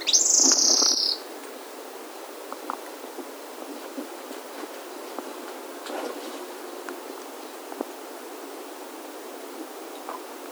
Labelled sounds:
Yellow-bellied Chat-Tyrant (Silvicultrix diadema)
- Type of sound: call